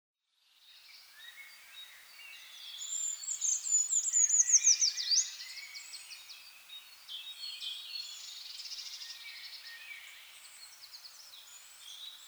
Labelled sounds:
Eurasian Treecreeper (Certhia familiaris)
- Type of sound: song
- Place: Northaw, Herts, United Kingdom
- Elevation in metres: 120
- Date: 2017-04-21 06:50